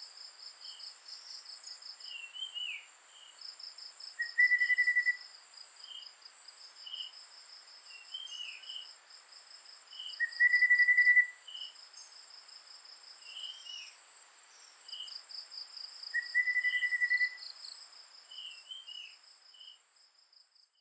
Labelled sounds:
Buff-chested Babbler (Cyanoderma ambiguum)
- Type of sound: song